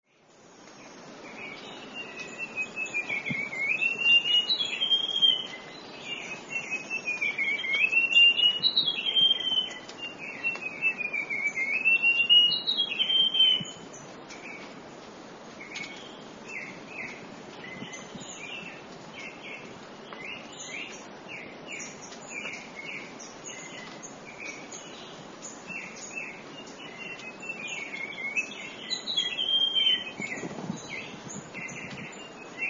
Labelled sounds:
Russet-crowned Warbler (Myiothlypis coronata)
- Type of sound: song
- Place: Río Blanco (Parte Alta), Cordillera del Cóndor, Ecuador
- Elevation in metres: 2100
- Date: 2017-02-14 07:30